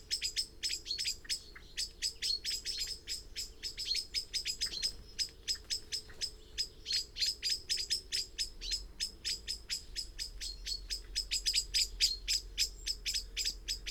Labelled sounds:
Common Blackbird (Turdus merula)